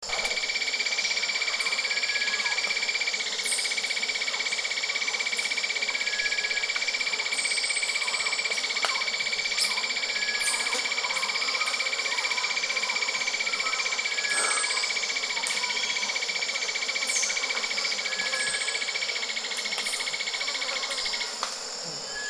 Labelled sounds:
Chestnut-winged Hookbill (Ancistrops strigilatus)
- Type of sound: song
- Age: adult
- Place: Purus River, Boca do Acre, State of Amazonas, Brazil
- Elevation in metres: 150
- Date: 2017-07-23 06:30
- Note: FCF02212 - Fonoteca Casa da Floresta